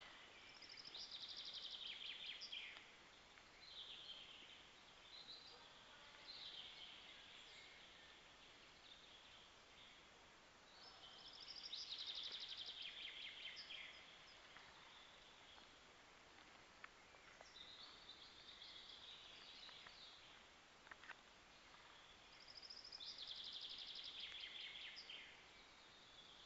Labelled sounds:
Common Chaffinch (Fringilla coelebs)
- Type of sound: song
- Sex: male
- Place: Gornomariyskiy rayon, Mari El Republic, Russian Federation
- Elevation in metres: 80
- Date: 2013-04-27 09:30
- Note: Taiga population